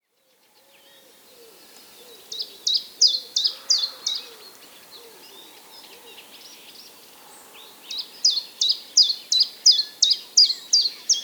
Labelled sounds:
Common Chiffchaff (Phylloscopus collybita)
- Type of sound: song
- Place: Gmina Wyry (near Wyry), Powiat mikołowski, Śląskie, Poland
- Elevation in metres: 260
- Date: 2021-04-10 06:25
- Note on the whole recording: Mixed forest, ME 66, Tascam DR - 100 MK III